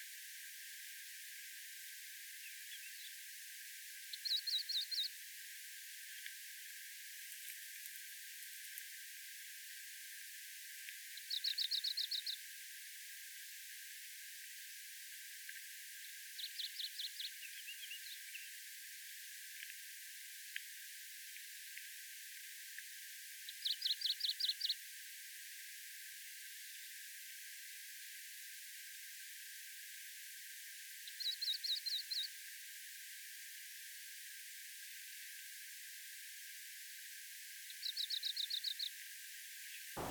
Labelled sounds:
Sulphur-bellied Warbler (Phylloscopus griseolus)
- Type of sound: song